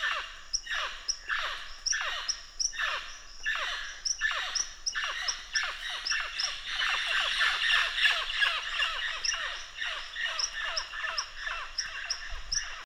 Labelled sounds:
Southern Mealy Amazon (Amazona farinosa)